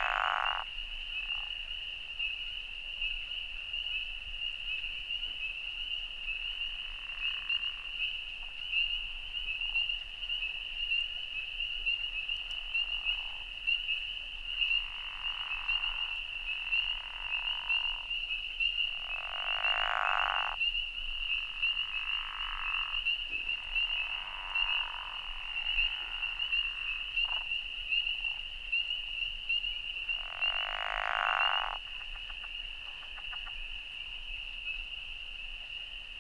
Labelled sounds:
Pickerel Frog (Lithobates palustris)
- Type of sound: advertisement call